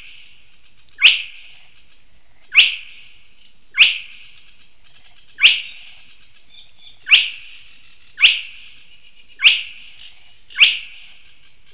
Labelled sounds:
Spotted Crake (Porzana porzana)
- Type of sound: song